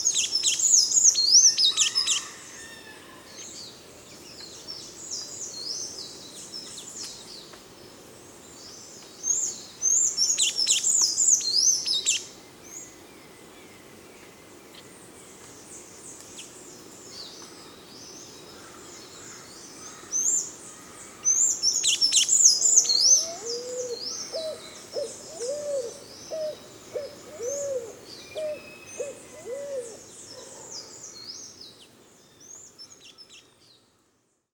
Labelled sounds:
Sayaca Tanager (Thraupis sayaca)
- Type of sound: song